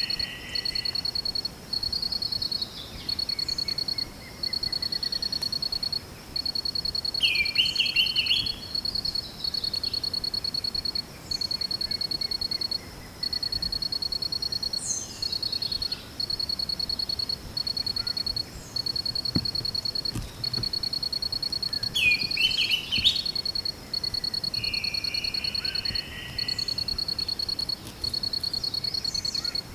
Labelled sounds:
Greenish Schiffornis (Schiffornis virescens)
- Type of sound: song